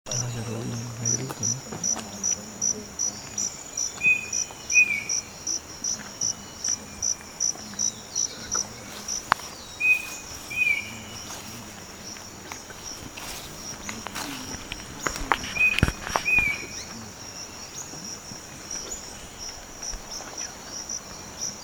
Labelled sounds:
Chestnut-backed Antbird (Poliocrania exsul)
- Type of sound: song
- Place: El canon del Rio Claro, Antioquia, Colombia
- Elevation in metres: 300
- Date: 2012-09-08 07:33